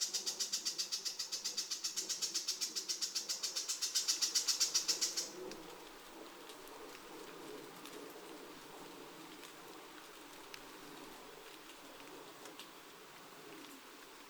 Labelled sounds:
Rufous Scrubbird (Atrichornis rufescens)
- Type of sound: song